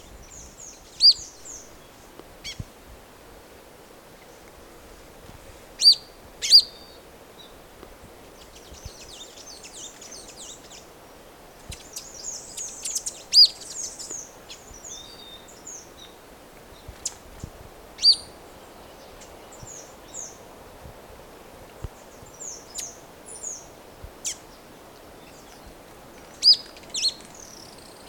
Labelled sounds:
Grey Elaenia (Myiopagis caniceps)
- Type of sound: call
- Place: Road to Remanso, Lençois, Lencois-BA, Bahia, Brazil
- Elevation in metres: 480
- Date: 2017-11-03 07:00